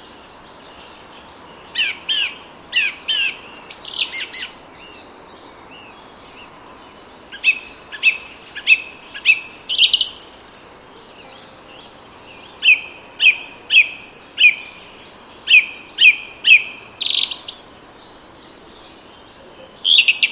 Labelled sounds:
Song Thrush (Turdus philomelos)
- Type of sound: song